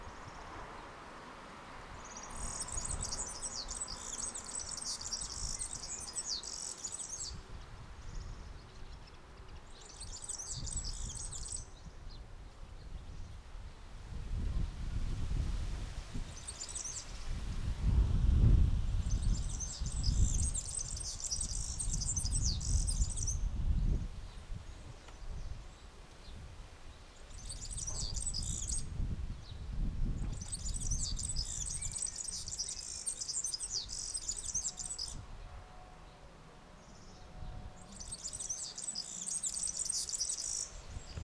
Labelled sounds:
European Serin (Serinus serinus)
- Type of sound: song
- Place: Pontorson, Manche, Normandie, France
- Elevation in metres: 20
- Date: 2020-05-01 13:30